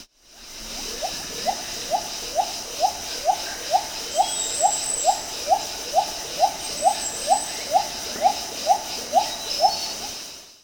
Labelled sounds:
Little Cuckoo-Dove (Macropygia ruficeps)
- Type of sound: call
- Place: Fraser's Hill, Pahang, Malaysia
- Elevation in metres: 1200
- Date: 2012-10-26 08:30